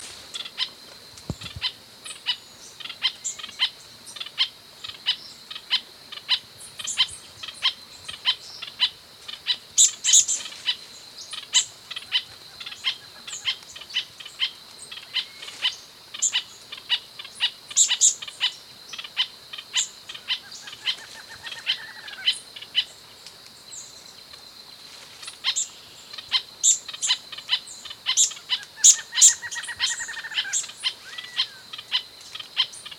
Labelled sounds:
Rufous-capped Spinetail (Synallaxis ruficapilla)
- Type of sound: song
- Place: Carmo road, Rio de Janeiro, Brazil
- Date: 2004-07-28 11:00
- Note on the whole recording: ID certainty 100%. (Archiv. tape 325 side B track 25 seq. B)